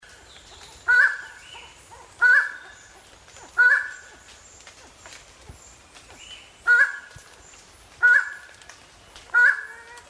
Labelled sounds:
Highland Tinamou (Nothocercus bonapartei)
- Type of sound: song
- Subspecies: plumbeiceps
- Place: Sector Colibrí, Cordillera del Cóndor (Zamora Chinchipe), Ecuador
- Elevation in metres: 1400
- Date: 2012-11-09 08:00
- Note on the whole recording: First documented records of this species in the Cordillera del Cóndor, Ecuador